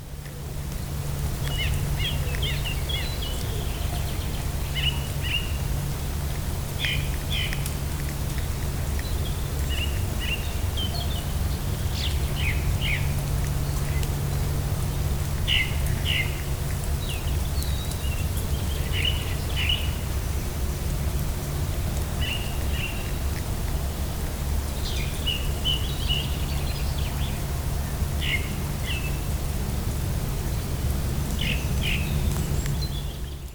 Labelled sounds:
Ring Ouzel (Turdus torquatus)
- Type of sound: song
- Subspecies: alpestris
- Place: Haut-Jura, Ain, France
- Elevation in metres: 1200
- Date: 2013-05-27 11:00
- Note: Fairly distant singer